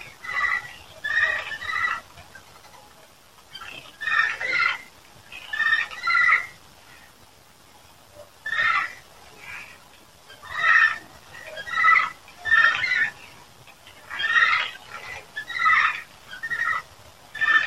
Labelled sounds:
Eurasian Jay (Garrulus glandarius)